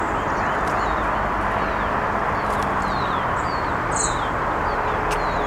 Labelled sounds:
Eurasian Siskin (Spinus spinus)
- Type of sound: flight call
- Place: Ussac, Corrèze, Nouvelle-Aquitaine, France
- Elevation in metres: 170
- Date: 2020-11-25 07:30